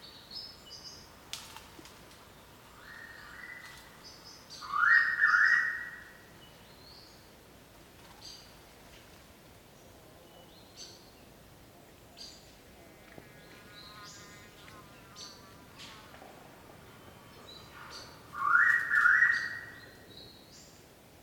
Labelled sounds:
Noisy Pitta (Pitta versicolor)